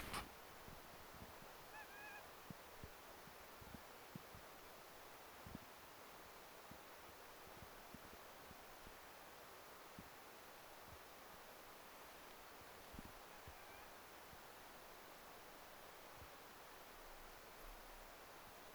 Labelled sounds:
Eurasian Coot (Fulica atra)
- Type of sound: nocturnal flight call
- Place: Gmina Mirsk (near Mirsk), lwówecki, Dolnośląskie, Poland
- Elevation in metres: 360
- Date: 2021-03-25 01:00
- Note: Habitat: meadows